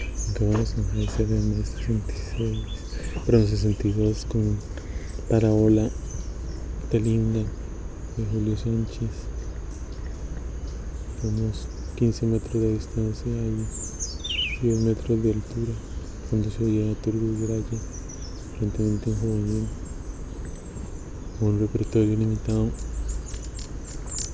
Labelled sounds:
Cinnamon-bellied Saltator (Saltator grandis)
- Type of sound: song